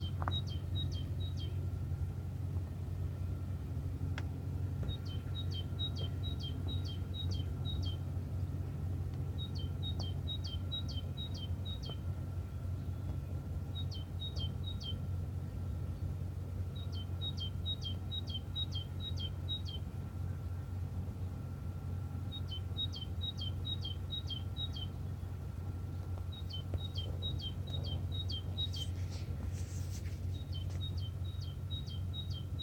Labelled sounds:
Great Tit (Parus major)
- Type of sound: song
- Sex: male
- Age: adult
- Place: Isfahan, Isfahan, Isfahan Province, Iran
- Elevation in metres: 1600
- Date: 2021-03-24 08:30